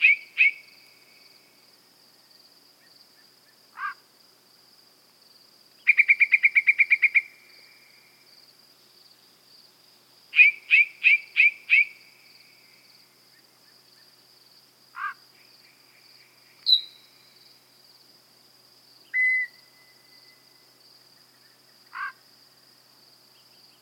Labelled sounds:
Yellow-breasted Chat (Icteria virens)
- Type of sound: song